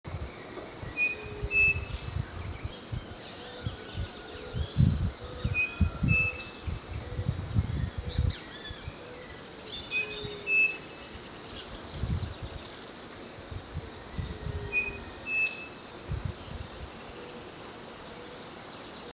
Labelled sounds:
Striped Cuckoo (Tapera naevia)
- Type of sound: call
- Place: 07001 Arroio Santa Bárbara - Pelotas, Rio Grande do Sul, Brazil
- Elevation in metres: 0
- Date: 2006-11-14 07:27